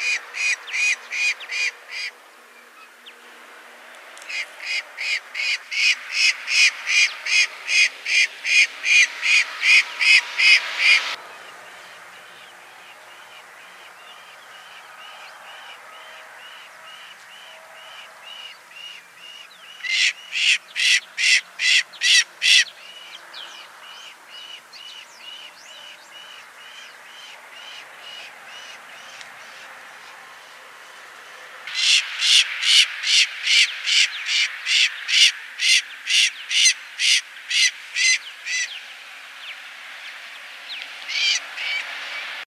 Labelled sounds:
Mountain Caracara (Phalcoboenus megalopterus)